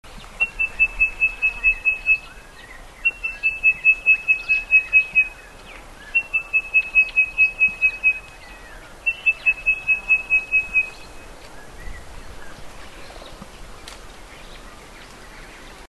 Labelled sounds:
Orange-breasted Bushshrike (Chlorophoneus sulfureopectus)
- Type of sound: song
- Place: Lake Mburo National Park, Uganda
- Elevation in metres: 1255
- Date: 2015-09-10 14:37
- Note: Last four bouts of song of a series of seven. Bird not seen; originally believed to be Grey-capped Warbler